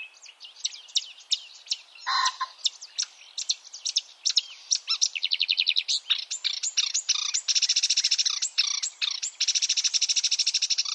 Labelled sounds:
Marsh Warbler (Acrocephalus palustris)
- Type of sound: song